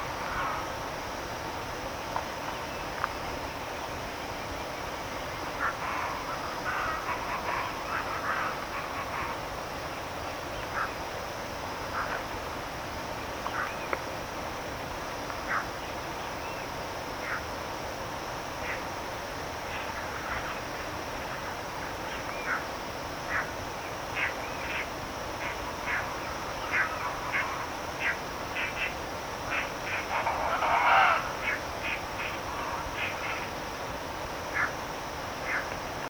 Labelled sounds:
Mato Grosso Antbird (Cercomacra melanaria)
- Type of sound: alarm call